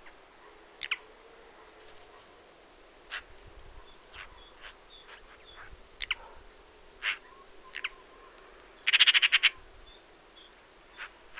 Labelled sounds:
Eurasian Magpie (Pica pica)
- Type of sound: alarm call